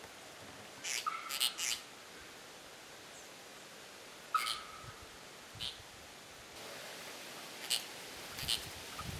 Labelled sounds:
Masked Tityra (Tityra semifasciata)
- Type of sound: song
- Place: Porto Franco, Maranhão Ecopousada Brasil, Brazil
- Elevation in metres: 280
- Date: 2022-12-01 10:25